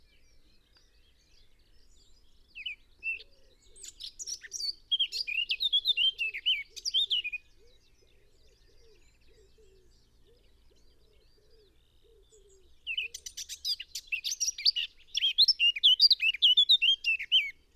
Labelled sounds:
Eurasian Blackcap (Sylvia atricapilla)
- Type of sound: song
- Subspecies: atricapilla
- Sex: male
- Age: adult
- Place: Ryedale District (near Helperthorpe), North Yorkshire, England, United Kingdom
- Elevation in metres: 80
- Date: 2023-05-17 06:42